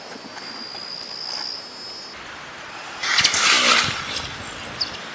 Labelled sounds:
Frilled Coquette (Lophornis magnificus)
- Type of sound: flight call
- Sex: male
- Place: Pirenopolis. Pirineus State Park, Brazil
- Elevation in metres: 850
- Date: 2019-06-29 12:14